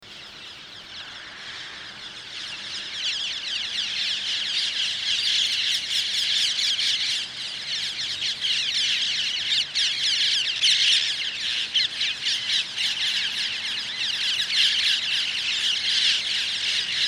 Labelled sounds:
Rose-ringed Parakeet (Psittacula krameri)
- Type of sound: call
- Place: Bakersfield, Kern Co., California, United States
- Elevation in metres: 120
- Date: 2014-09-02 06:30
- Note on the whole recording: natural vocalization; calls from some of a flock of at least 200 birds flying around and away from a roosting site (some palm trees around a shopping area) at dawn